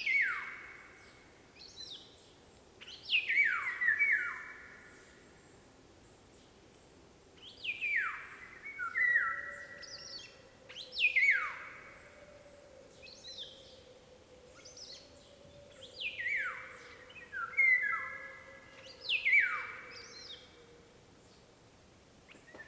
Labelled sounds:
Eurasian Golden Oriole (Oriolus oriolus)